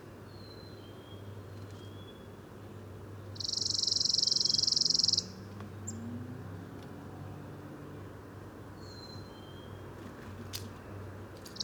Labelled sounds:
Chipping Sparrow (Spizella passerina)
- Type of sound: song